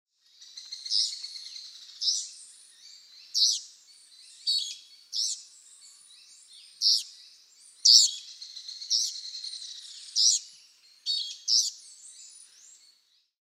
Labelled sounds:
Mountain Wren (Troglodytes solstitialis)
- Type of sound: call
- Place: Calilegua NP, Jujuy, Argentina
- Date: 2013-10-20 09:00